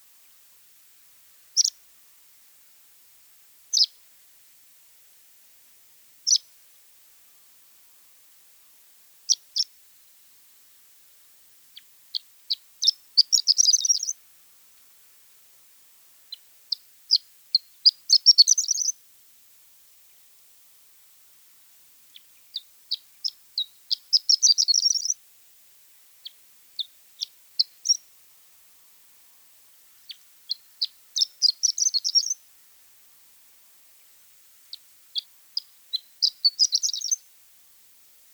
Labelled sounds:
Horned Lark (Eremophila alpestris)